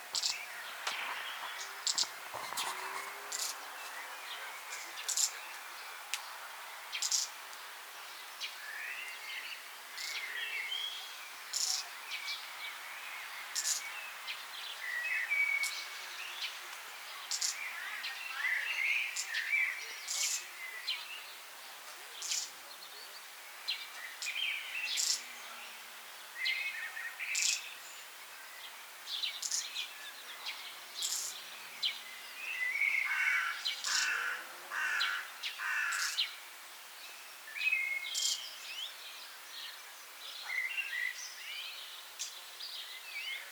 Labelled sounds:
Common Redstart (Phoenicurus phoenicurus)
- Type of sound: call
- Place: Gedser, Danmarksgade, Denmark
- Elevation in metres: 8
- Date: 2016-06-28 10:17